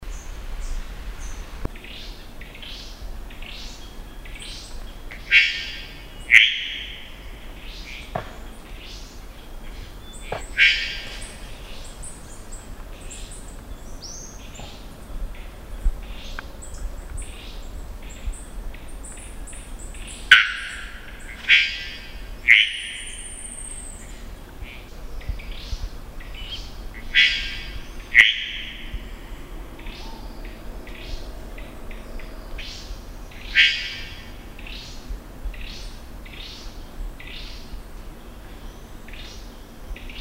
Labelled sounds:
Three-wattled Bellbird (Procnias tricarunculatus)
- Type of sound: Call
- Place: Bajo Grande, Cerro Punta, Chiriquí, Panama
- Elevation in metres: 1800
- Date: 2008-08-20